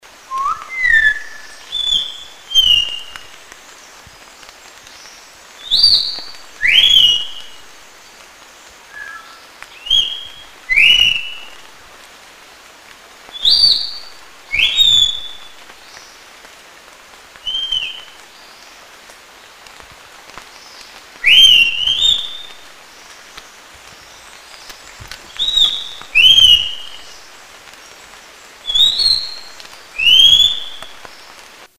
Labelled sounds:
Sao Tome Grosbeak (Crithagra concolor)
- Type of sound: song
- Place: Ribeira Peixe, Sao Tome
- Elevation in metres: 370
- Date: 2008-08-04 07:50